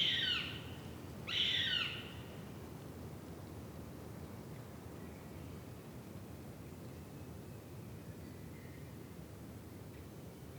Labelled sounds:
Northern Goshawk (Accipiter gentilis)